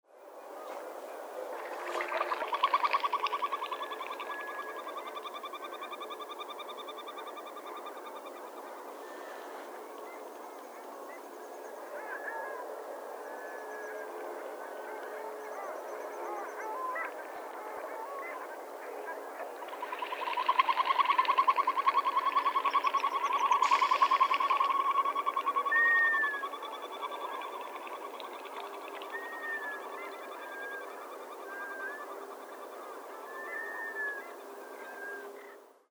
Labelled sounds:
Surf Scoter (Melanitta perspicillata)
- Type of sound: wing noise
- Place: Les Escoumins, La Haute-Côte-Nord, Québec, Canada
- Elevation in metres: 0
- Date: 2015-05-16 07:02
- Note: Two small groups in flight. Habitat: rocky coastline, mud flats